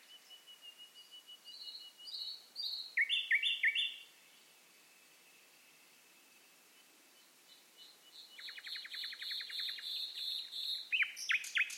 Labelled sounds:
Common Nightingale (Luscinia megarhynchos)
- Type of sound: song